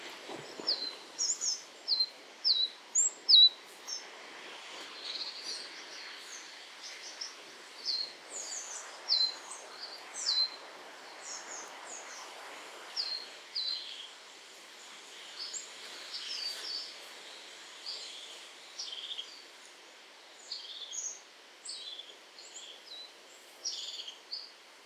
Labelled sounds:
Coal Tit (Periparus ater)
- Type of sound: call
- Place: Valleraugue, Gard, Occitanie, France
- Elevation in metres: 1100
- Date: 2017-07-15 17:00